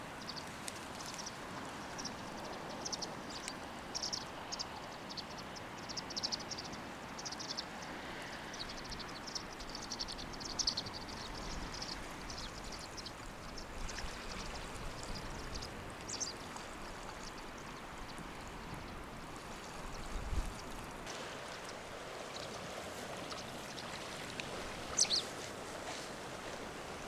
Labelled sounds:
White Wagtail (Motacilla alba)
- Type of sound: call, flight call
- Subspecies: yarrellii
- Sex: female, male
- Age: adult
- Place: County Cork, Ireland
- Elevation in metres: 0
- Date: 2020-10-17 18:00
- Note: about 10 birds feeding on sandy beach at Barleycove and flying off toward roost, sound of water lapping. one close bird on the ground. lsp1, em172